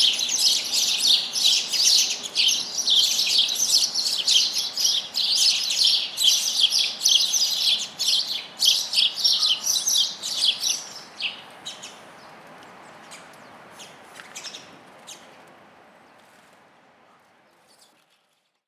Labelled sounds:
Spanish Sparrow (Passer hispaniolensis)
- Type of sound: call